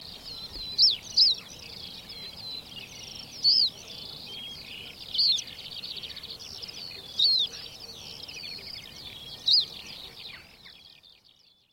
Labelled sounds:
Greater Short-toed Lark (Calandrella brachydactyla)
- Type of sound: call
- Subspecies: brachydactyla
- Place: Réserve Naturelle des Coussouls de Crau, Saint Martin de Crau, Provence, France
- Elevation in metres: 20
- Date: 2017-06-02 06:30
- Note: Calls as the bird was on the ground